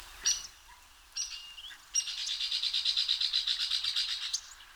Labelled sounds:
Strickland's Woodpecker (Leuconotopicus stricklandi)
- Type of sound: call, song
- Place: Parque las maravillas, Topilejo, Mexico
- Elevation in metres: 2900
- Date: 2019-02-18 08:30